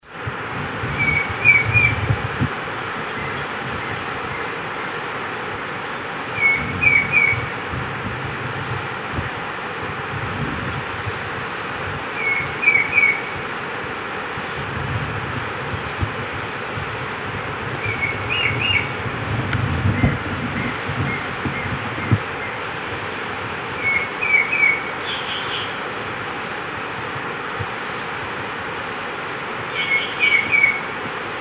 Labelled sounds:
White-bellied Antpitta (Grallaria hypoleuca)
- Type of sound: song
- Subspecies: castanea
- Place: Zamora-Chinchipe: La Chonta-El Chorro road, Ecuador
- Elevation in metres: 1150
- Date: 1997-01-02